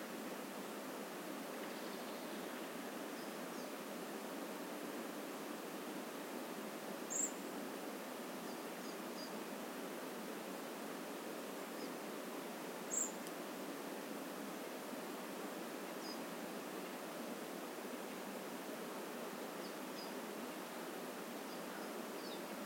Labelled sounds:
Common Blackbird (Turdus merula)
- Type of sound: alarm call